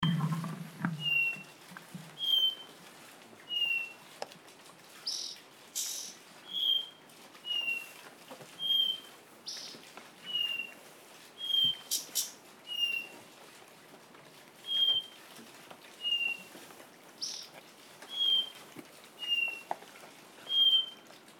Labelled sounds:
White-tailed Flycatcher (Cyornis concretus)
- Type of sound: call
- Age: adult
- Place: Yingjiang, Hornbill Valley, Yunnan Sheng, China
- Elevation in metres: 700
- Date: 2017-01-03 12:32